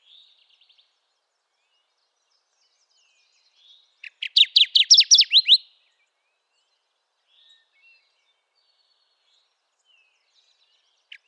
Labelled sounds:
Kirtland's Warbler (Setophaga kirtlandii)
- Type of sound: song